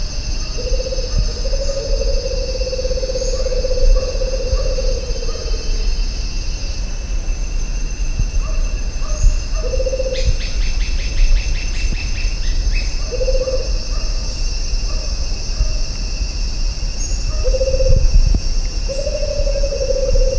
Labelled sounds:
Rufous-capped Motmot (Baryphthengus ruficapillus)
- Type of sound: song
- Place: Parque Provincial Araucaria, San Pedro, Misiones, Argentina
- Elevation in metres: 550
- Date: 2019-03-19 19:30